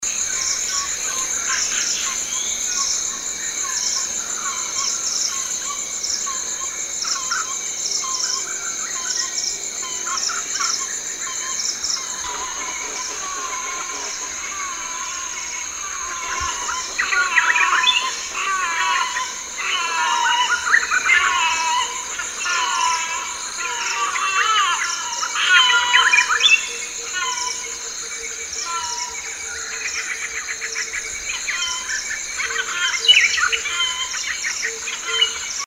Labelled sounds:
Black-casqued Hornbill (Ceratogymna atrata)
- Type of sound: song
- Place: Campo Ma'an Reserve, Cameroon
- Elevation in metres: 100
- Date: 2012-03-26
- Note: Several birds in the distance calling then flying towards us